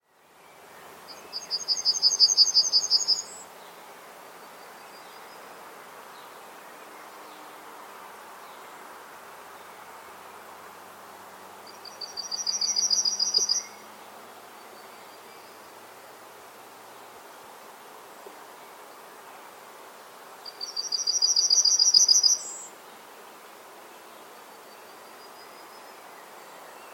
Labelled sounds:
Yellowhammer (Emberiza citrinella)
- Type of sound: song
- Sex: male
- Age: adult
- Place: Great Britain (near Loxhill), Surrey, England, United Kingdom
- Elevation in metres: 70
- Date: 2020-06-14 13:00
- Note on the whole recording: Male singing from songpost in Hawthorn hedge. Note the three different song phrases all represented in the cut (a little bit of bread/ a little bit of bread and no / a little bit of bread and no cheese)!